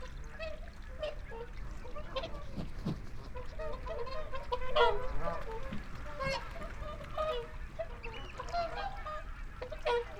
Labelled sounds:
Whooper Swan (Cygnus cygnus)